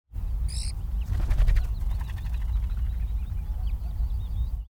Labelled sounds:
Eurasian Skylark (Alauda arvensis)
- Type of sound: alarm call, flight call
- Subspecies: arvensis
- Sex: male
- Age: adult
- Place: Ostrołęka County, Masovian Voivodeship, Poland
- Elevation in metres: 90
- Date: 2020-04-20 05:30